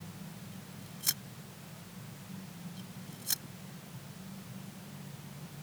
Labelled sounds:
Pink-palped Toothed Grasshopper (Stenobothrus bolivarii)
- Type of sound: calling song
- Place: (Extremadura - Cáceres); Puerto de Honduras, 2016-06-26 loc 3, Spain
- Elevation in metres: 1430
- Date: 2016-06-27 10:50